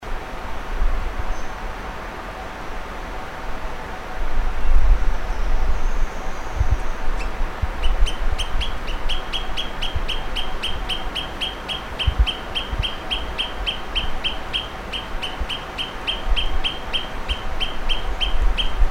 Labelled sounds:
Smoke-colored Pewee (Contopus fumigatus)
- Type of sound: call
- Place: Reserva Natural Mesenia - Paramillo, Colombia
- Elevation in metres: 2200
- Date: 2012-02-15 06:16